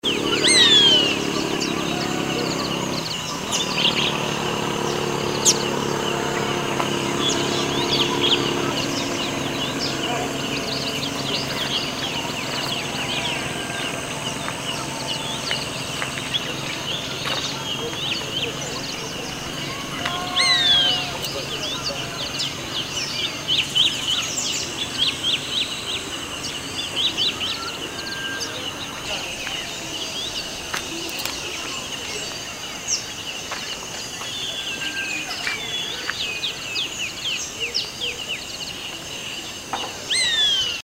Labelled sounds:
African Harrier-Hawk (Polyboroides typus)
- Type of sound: call
- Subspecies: pectoralis
- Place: Mankon Sacred Forest, Mankon, Cameroon
- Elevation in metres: 1300
- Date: 2012-04-03